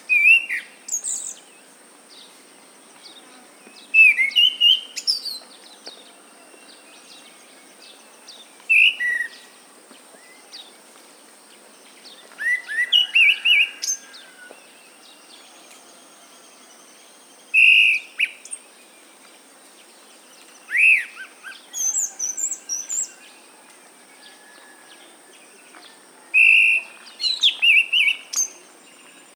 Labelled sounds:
Orange-sided Thrush (Geokichla peronii)
- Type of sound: song